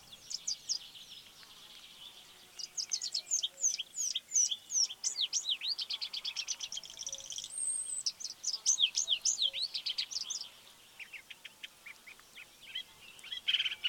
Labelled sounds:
Red-backed Shrike (Lanius collurio)